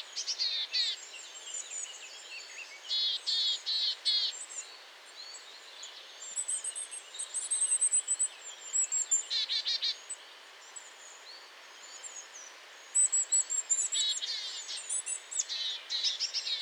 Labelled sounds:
Willow Tit (Poecile montanus)